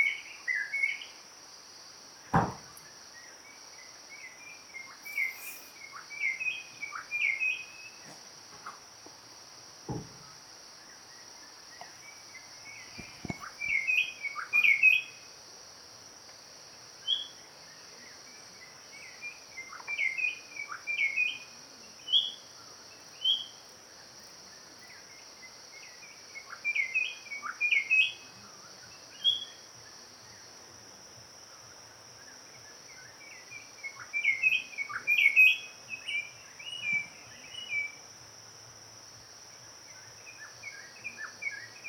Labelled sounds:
Rüppell's Robin-Chat (Cossypha semirufa)
- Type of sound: song